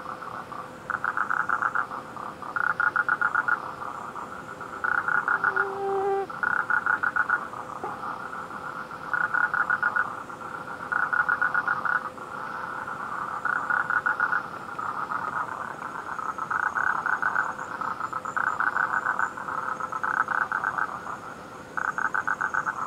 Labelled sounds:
Pepper Treefrog (Trachycephalus typhonius)